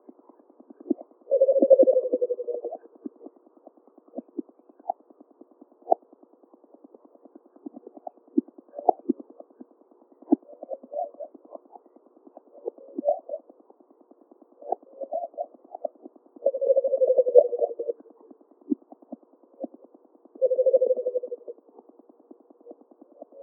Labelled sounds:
White-browed Coucal (Centropus superciliosus)
- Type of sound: song
- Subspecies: superciliosus
- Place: Wadi Mirkoh, Socotra, Hadhramaut Governorate, Yemen
- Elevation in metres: 30
- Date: 2000-02-23 10:00
- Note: Bird calling from riparian thicket, faint. Recording processed in Audacity (noise reduce, high-pass filter, normalise, amplify)